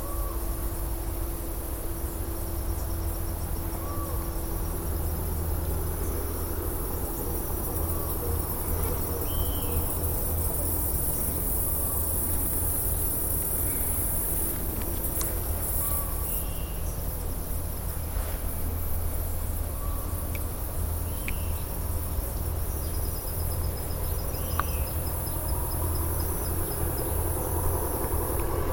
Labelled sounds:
Collared Forest Falcon (Micrastur semitorquatus)
- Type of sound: call